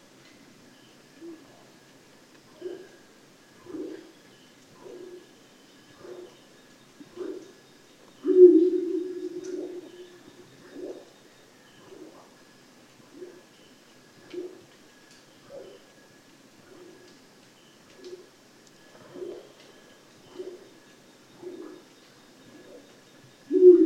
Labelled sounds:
Vermiculated Fishing Owl (Scotopelia bouvieri)
- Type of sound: song